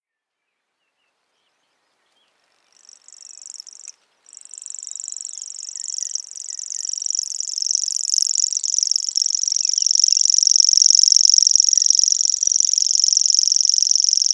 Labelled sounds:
Common Grasshopper Warbler (Locustella naevia)
- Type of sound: song
- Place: Rõude, Lääne-Nigula Parish, Lääne maakond, Estonia
- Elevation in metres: 10
- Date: 2021-05-18 22:30